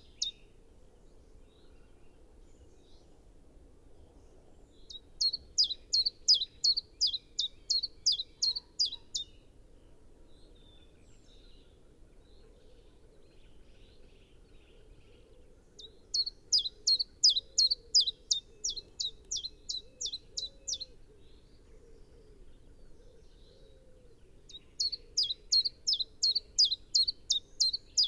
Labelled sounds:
Common Chiffchaff (Phylloscopus collybita)
- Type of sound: song